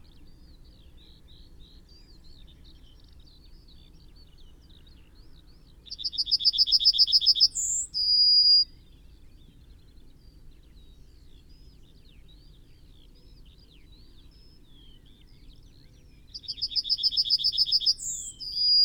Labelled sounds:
Yellowhammer (Emberiza citrinella)
- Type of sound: song